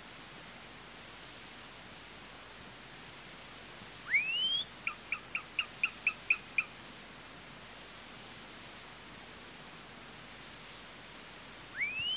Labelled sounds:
Patagonian Mockingbird (Mimus patagonicus)
- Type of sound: song